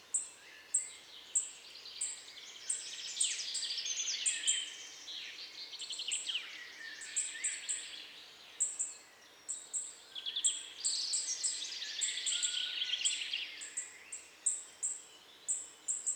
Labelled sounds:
Hawfinch (Coccothraustes coccothraustes)
- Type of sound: call